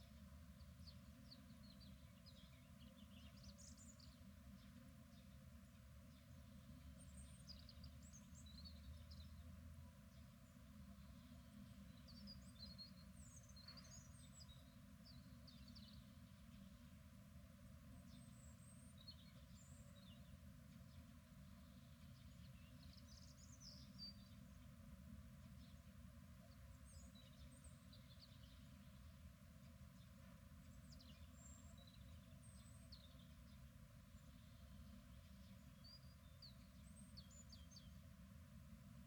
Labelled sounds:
Song Thrush (Turdus philomelos)